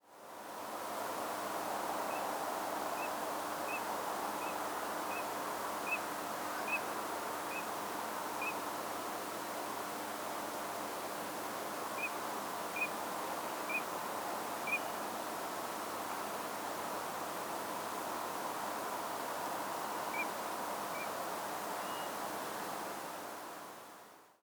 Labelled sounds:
Eurasian Teal (Anas crecca)
- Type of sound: nocturnal flight call
- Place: Tartu, Tartu City, Tartu maakond, Estonia
- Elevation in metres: 70
- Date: 2024-04-08 01:00